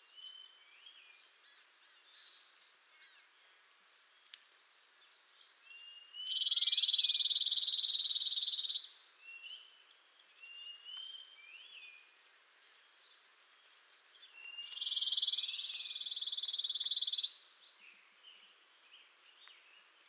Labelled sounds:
Chipping Sparrow (Spizella passerina)
- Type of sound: song